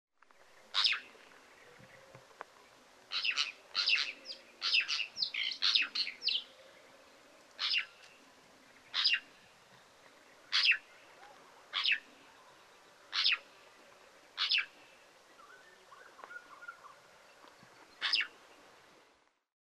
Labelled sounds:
Mountain Wheatear (Myrmecocichla monticola)
- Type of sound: call
- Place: Spitzkoppe, Namibia
- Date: 2016-11-10 8:00